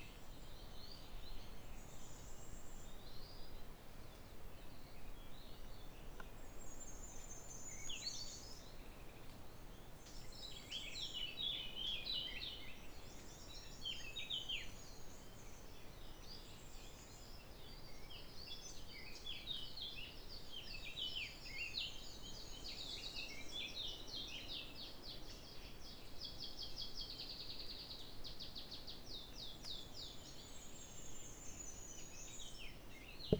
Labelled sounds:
Eurasian Blackcap (Sylvia atricapilla)
- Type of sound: song